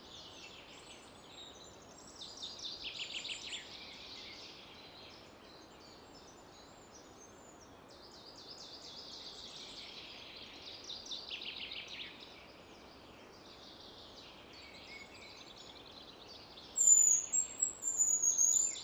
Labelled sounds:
Hazel Grouse (Tetrastes bonasia)
- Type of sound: song